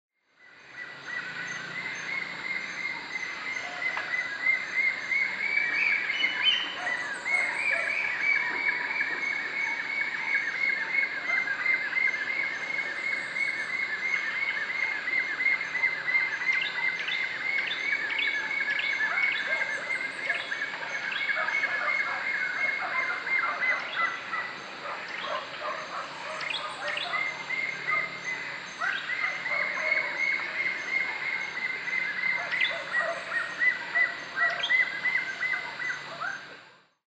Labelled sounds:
Bushy-crested Hornbill (Anorrhinus galeritus)
- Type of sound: call
- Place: Rainforest Discovery Center, Sepilok, Sabah, Borneo, Malaysia
- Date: 2017-02-09 16:30